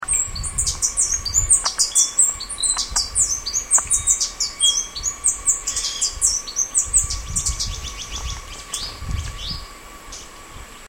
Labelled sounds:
Scarlet-collared Flowerpecker (Dicaeum retrocinctum)
- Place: Sablayan Penal Colony, Mindoro, Philippines
- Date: 2009-05-10 12:00
- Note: othere sp including Pygmy and Bicoloured also present but pair of Scarlet-collared singing